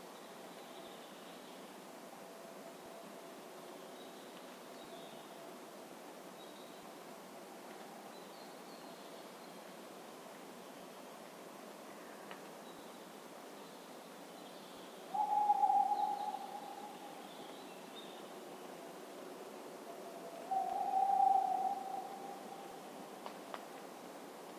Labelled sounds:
Tawny Owl (Strix aluco)
- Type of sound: song